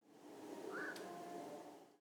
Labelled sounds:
Black-crowned Night Heron (Nycticorax nycticorax)
- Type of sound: nocturnal flight call
- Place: Cordes-sur-Ciel, Tarn, Occitanie, France
- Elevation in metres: 280
- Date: 2021-09-10 21:20
- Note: High-pass filtered. sd702 + clippy em272 + 30 cm parabola